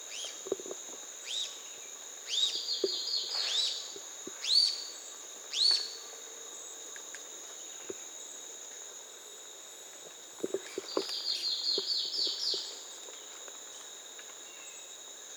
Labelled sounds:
Orange-eyed Flatbill (Tolmomyias traylori)
- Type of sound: song
- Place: El Eden, Orellana, Orellana, Ecuador
- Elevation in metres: 240
- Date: 2022-01-11 08:30